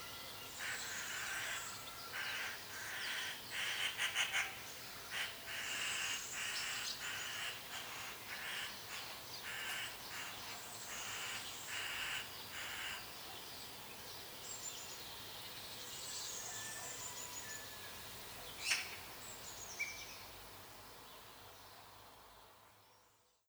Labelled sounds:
Eurasian Magpie (Pica pica)
- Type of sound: call